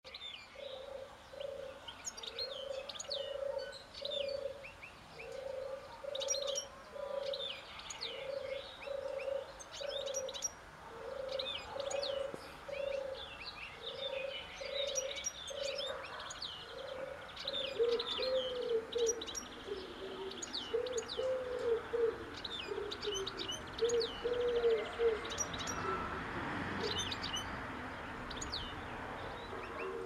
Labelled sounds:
European Goldfinch (Carduelis carduelis)
- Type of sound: song
- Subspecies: carduelis
- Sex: male
- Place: Toky, Pidvolochys'kyi district, Ternopil's'ka oblast, Ukraine
- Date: 2017-05-01 11:35
- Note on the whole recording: Goldfinch frightened cat